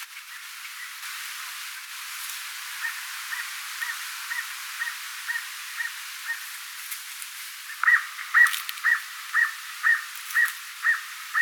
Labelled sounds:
Rio Branco Antbird (Cercomacra carbonaria)
- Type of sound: song
- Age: adult
- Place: Normandia, State of Roraima, Brazil
- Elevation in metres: 80
- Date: 2020-01-30 09:30
- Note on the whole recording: After crossing the river from Guyana to the Brazil side, we found one individual after 30 minutes of listening for its call. It was moving slowly in dense thickets, occasionally flying quickly to nearby thickets, and very difficult to locate